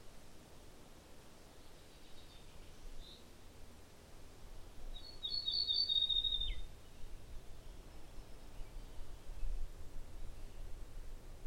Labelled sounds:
Ortolan Bunting (Emberiza hortulana)
- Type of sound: song